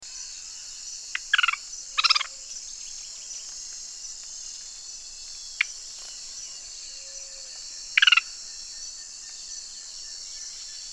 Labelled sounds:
Rusty-fronted Tody-Flycatcher (Poecilotriccus latirostris)
- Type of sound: song
- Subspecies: mituensis
- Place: Mitu, Vaupes, Colombia
- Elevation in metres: 190
- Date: 2011-06-08 06:20